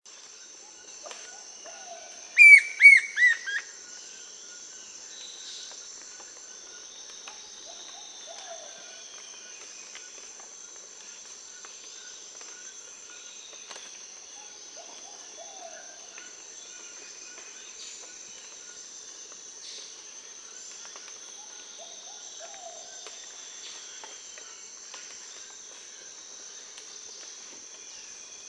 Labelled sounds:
Cream-colored Woodpecker (Celeus flavus)
- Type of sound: drumming, song
- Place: Borba, Amazonas, Brazil
- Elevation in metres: 30
- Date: 2004-08-15 07:11